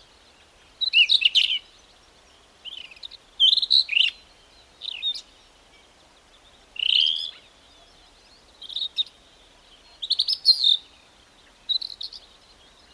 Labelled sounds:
Rufous-tailed Scrub Robin (Cercotrichas galactotes)
- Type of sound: song